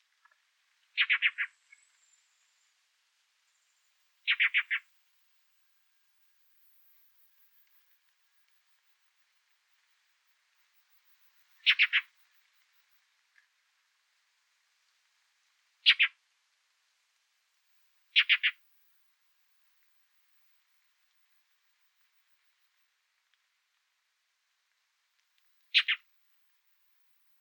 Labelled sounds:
Tropical Mockingbird (Mimus gilvus)
- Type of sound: call
- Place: San Miguel, Cozumel, Quintana Roo, Mexico
- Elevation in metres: 10
- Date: 2016-08-11 16:00